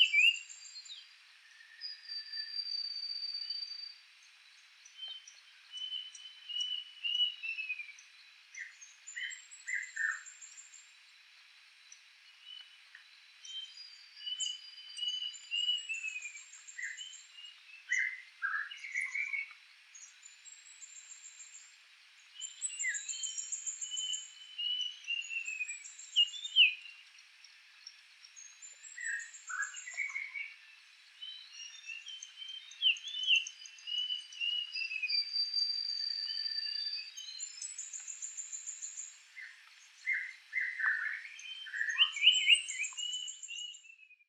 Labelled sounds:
Common Iora (Aegithina tiphia)
- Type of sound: call